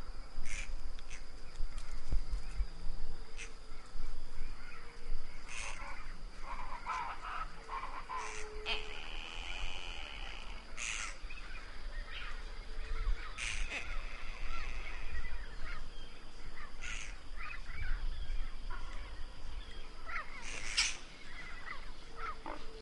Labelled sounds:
Black-collared Hawk (Busarellus nigricollis)
- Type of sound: call